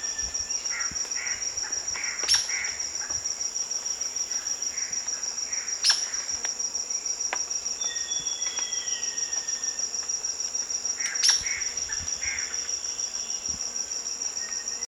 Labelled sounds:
Black-tailed Leaftosser (Sclerurus caudacutus)
- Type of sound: call